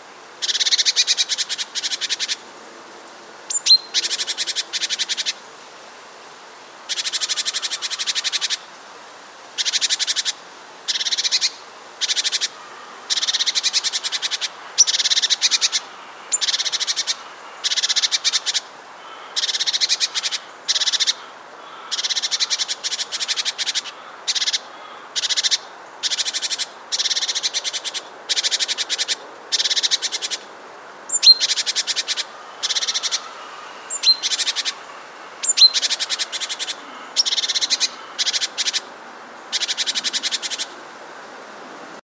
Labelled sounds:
Great Tit (Parus major)